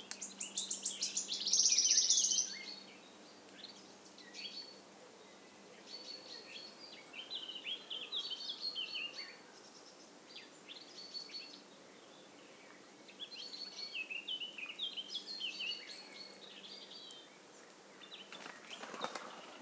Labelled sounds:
Wood Warbler (Phylloscopus sibilatrix)
- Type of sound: song